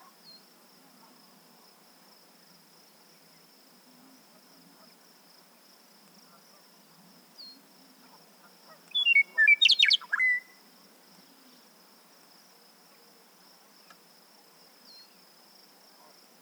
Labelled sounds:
Western Meadowlark (Sturnella neglecta)
- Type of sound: song